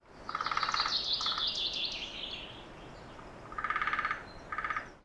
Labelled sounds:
Lesser Spotted Woodpecker (Dryobates minor)
- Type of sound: drumming
- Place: Hyngelsböle, Nordmaling Municipality, Västerbottens län, Sweden
- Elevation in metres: 60
- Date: 2021-04-12 06:30